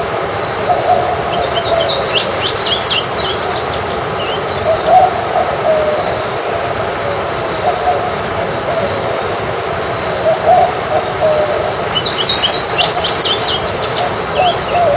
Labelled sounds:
Indigo Bunting (Passerina cyanea)
- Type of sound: song
- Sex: male
- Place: Palo Verde Ecological Reserve, Blythe, Riverside County, California, United States
- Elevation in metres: 90
- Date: 2015-05-05 08:30
- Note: Same individual as XC278112. Amplification, low and high-pass filters used in Audacity